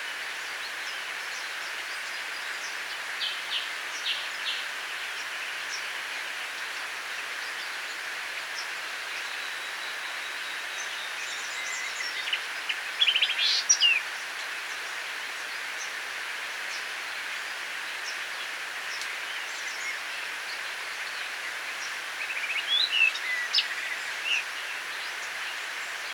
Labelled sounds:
Mountain Yellow Warbler (Iduna similis)
- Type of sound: song